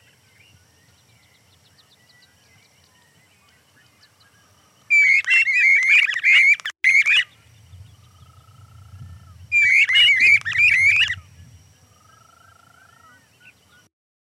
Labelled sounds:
Streamer-tailed Tyrant (Gubernetes yetapa)
- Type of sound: song